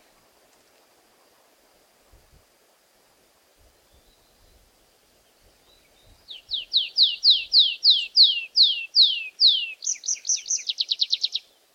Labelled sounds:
Semicollared Flycatcher (Ficedula semitorquata)
- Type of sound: song